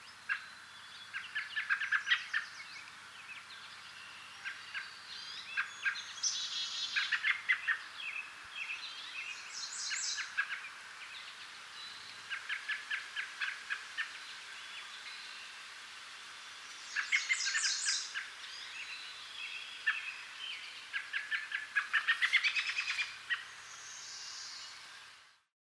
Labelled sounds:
American Robin (Turdus migratorius)